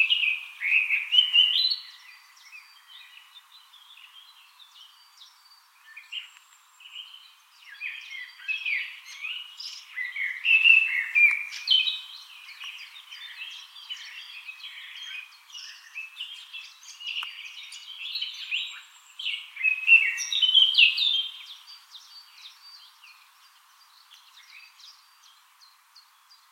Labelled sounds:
Eurasian Blackcap (Sylvia atricapilla)
- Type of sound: song